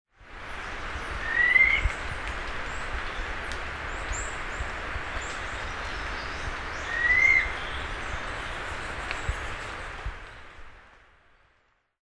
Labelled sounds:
Ruddy-capped Nightingale-Thrush (Catharus frantzii)
- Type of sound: call
- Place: Hotel Savegre, San Gerardo de Dota, San José, Costa Rica
- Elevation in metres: 2200
- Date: 2018-07-20 05:49
- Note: Mewing call. Habitat: old secondary forest